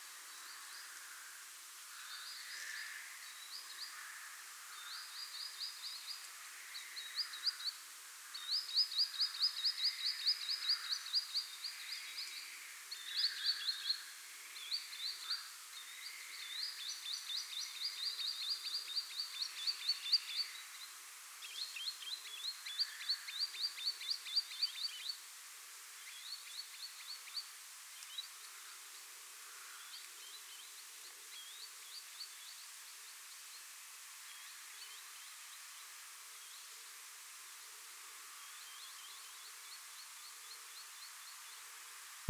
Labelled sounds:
Green Sandpiper (Tringa ochropus)
- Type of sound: flight call